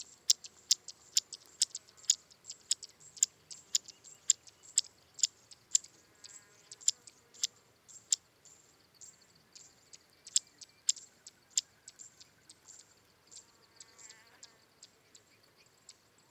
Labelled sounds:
Madagascar Cisticola (Cisticola cherina)
- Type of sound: song